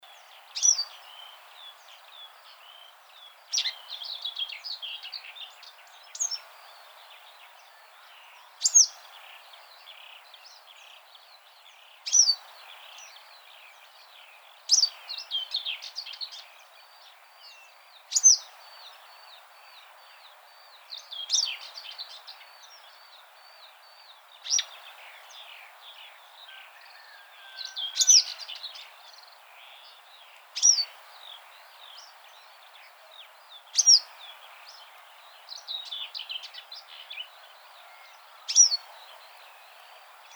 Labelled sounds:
Western Yellow Wagtail (Motacilla flava)
- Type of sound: call
- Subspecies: flava
- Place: Ciechanów (near Ciechanow), Ciechanów County, Masovian Voivodeship, Poland
- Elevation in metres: 120
- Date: 2013-04-30 13:00